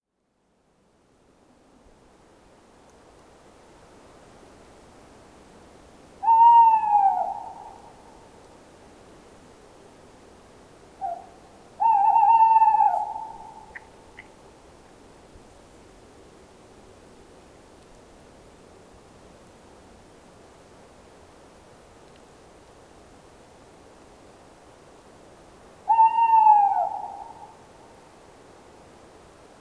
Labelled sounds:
Tawny Owl (Strix aluco)
- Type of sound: call, song
- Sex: female, male
- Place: Gmina Brzeg Dolny (near Jodłowice), wołowski, Województwo dolnośląskie, Poland
- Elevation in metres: 160
- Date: 2016-04-02 22:30
- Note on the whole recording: There are 2 very quiet "murmur" calls of female between male song